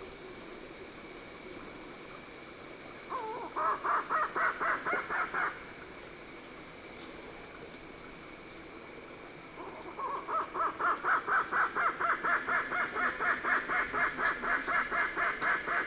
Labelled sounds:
Invisible Rail (Habroptila wallacii)
- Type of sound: song